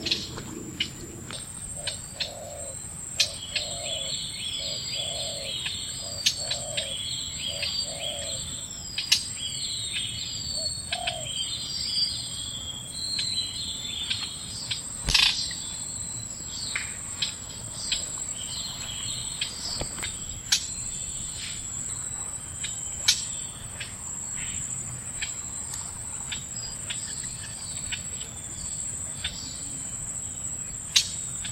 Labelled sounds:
Clamorous Reed Warbler (Acrocephalus stentoreus)
- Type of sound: call